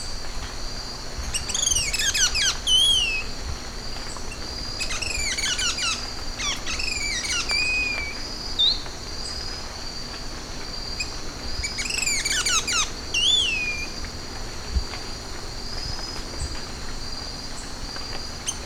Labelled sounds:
Pink-throated Becard (Pachyramphus minor)
- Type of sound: call, song
- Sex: female, male
- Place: ZF-1 road, Manaus, Brazil
- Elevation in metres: 100
- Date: 2017-02-25 08:00